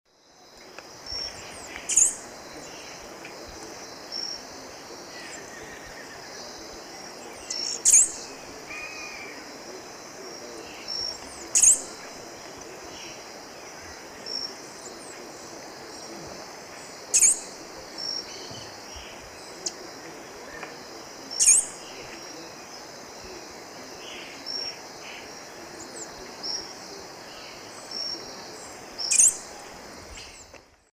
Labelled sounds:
Swallow Tanager (Tersina viridis)
- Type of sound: call, calls
- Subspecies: occidentalis
- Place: Napo: Tena, Ecuador
- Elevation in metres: 500
- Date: 1998-12-08